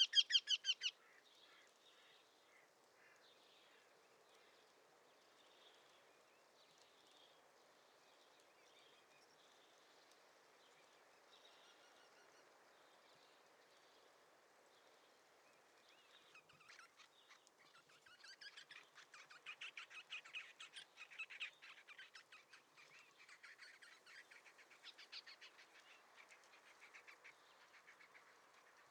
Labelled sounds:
Eurasian Wryneck (Jynx torquilla)
- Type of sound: song